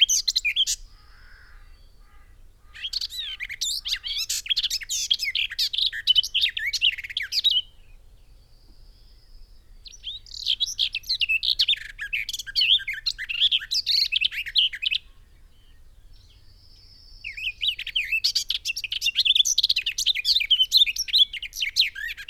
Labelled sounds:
Garden Warbler (Sylvia borin)
- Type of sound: song